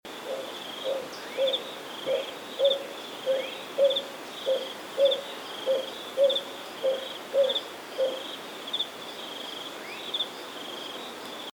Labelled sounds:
Narina Trogon (Apaloderma narina)
- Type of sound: song
- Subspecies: narina
- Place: Arusha National Park, Ngurdoto Crater Rim (east), Arusha Region, Tanzania
- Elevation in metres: 1600
- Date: 2017-11-09 12:45